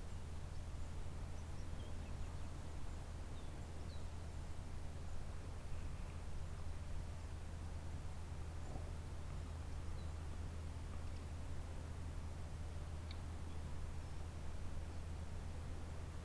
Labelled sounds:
Bluethroat (Luscinia svecica)
- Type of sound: song